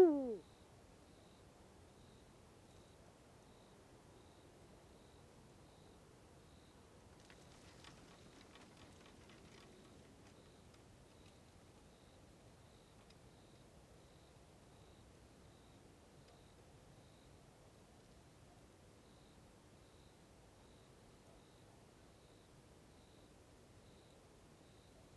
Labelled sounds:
Eurasian Eagle-Owl (Bubo bubo)
- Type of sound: song